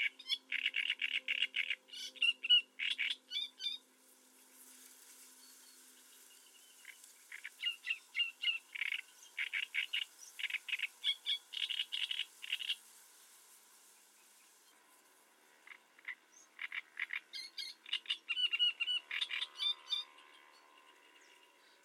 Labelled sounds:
Great Reed Warbler (Acrocephalus arundinaceus)
- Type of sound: song